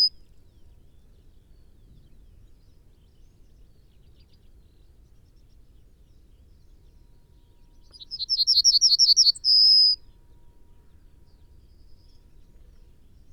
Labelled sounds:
Yellowhammer (Emberiza citrinella)
- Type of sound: song